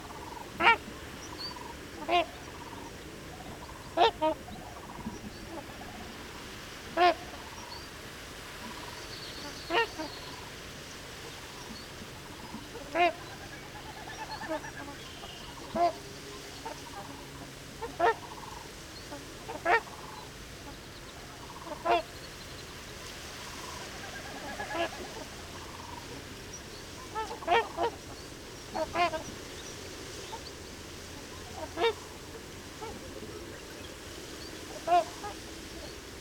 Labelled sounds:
Trumpeter Swan (Cygnus buccinator)
- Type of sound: call
- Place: Crex Meadows Wildlife Area, Burnett County, Wisconsin, United States
- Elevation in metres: 284
- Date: 2012-06-08 09:30
- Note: 4 swans swimming slowly on open water